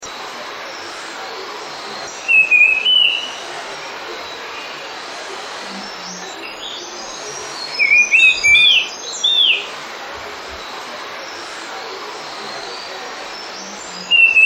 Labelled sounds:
Sulawesi Babbler (Pellorneum celebense)
- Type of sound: song
- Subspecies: rufofuscum
- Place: Sulawesi; Lore Lindu NP, near Dongi-dongi, Indonesia
- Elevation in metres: 1700
- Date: 1989-07-23 09:30